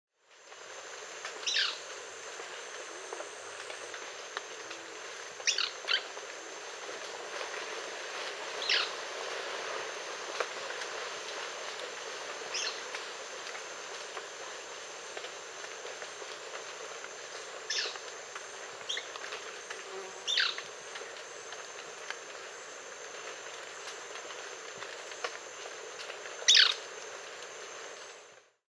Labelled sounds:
White-bearded Manakin (Manacus manacus)